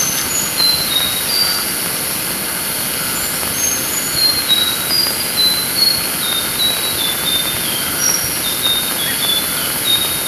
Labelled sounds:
Northern Nightingale-Wren (Microcerculus philomela)
- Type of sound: song